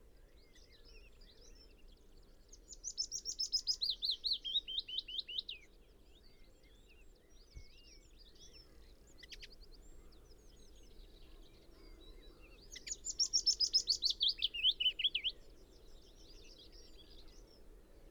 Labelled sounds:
Willow Warbler (Phylloscopus trochilus)
- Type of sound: song
- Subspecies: trochilus
- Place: Ryedale District, (near Helperthorpe), North Yorkshire, England, United Kingdom
- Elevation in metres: 80
- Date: 2020-04-24 06:39